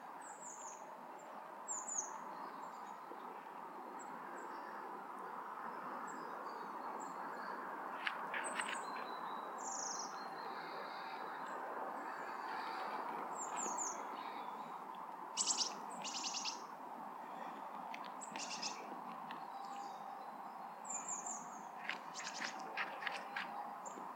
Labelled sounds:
Eurasian Blue Tit (Cyanistes caeruleus)
- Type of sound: call
- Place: Bobingen / Schwettinger -in Bayern, Germany
- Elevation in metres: 516
- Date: 2020-09-13